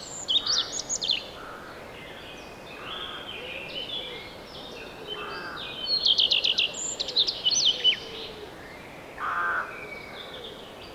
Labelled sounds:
Common Redstart (Phoenicurus phoenicurus)
- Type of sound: song